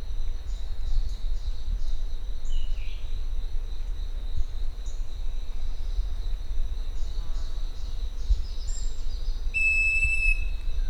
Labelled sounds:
Brown-winged Schiffornis (Schiffornis turdina)
- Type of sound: call